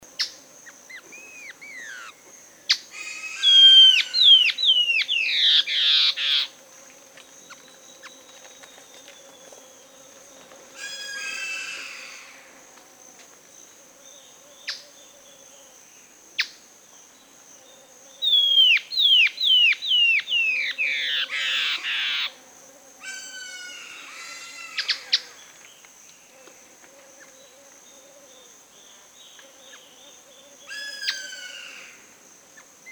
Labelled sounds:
Bare-eyed Antbird (Rhegmatorhina gymnops)
- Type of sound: song
- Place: Pousada Thaimaçu. Rio Cururu, Brazil
- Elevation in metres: 180
- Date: 2003-04-13 8:13
- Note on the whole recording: Campinarana